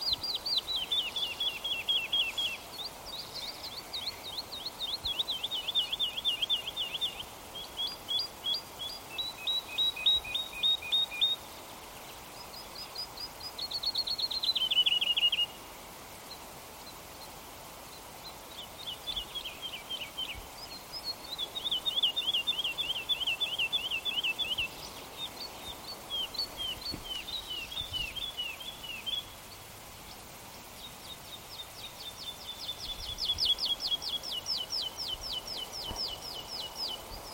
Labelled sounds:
Woodlark (Lullula arborea)
- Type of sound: song